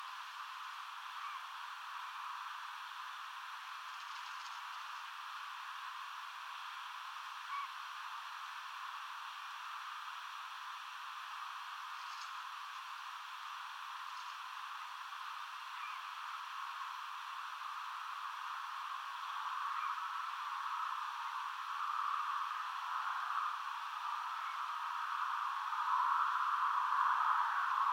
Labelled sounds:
Grey Heron (Ardea cinerea)
- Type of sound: nocturnal flight call
- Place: Arrondissement de Compiègne (near Candor), Oise, Hauts-de-France, France
- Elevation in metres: 70
- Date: 2022-04-04 02:30
- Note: Bonjour, Un ardéidé... Héron cendré Ardea cinerea ? Ardeid sp... Grey heron Ardea cinerea ? Nocmig : enregistreur Zoom H5, micros omnidirectionnels (stéréo), high pass filter 500 Hz Habitat : village, openfields, boisements